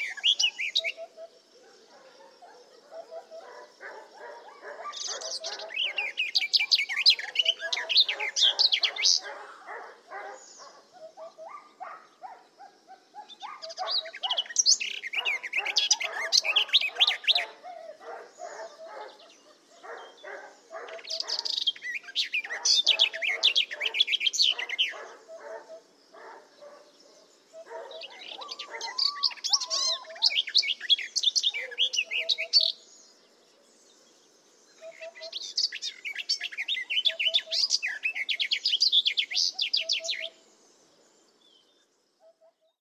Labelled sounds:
Garden Warbler (Sylvia borin)
- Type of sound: song